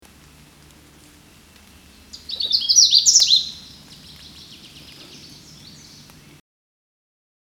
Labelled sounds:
Canada Warbler (Cardellina canadensis)
- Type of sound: song
- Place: Concord, Middlesex County, Massachusetts, United States
- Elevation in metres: 60
- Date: 2014-06-14 08:44